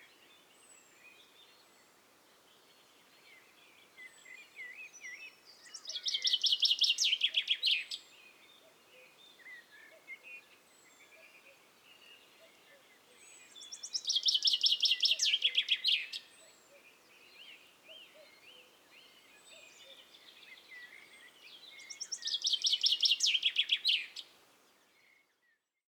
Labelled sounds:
Common Chaffinch (Fringilla coelebs)
- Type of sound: song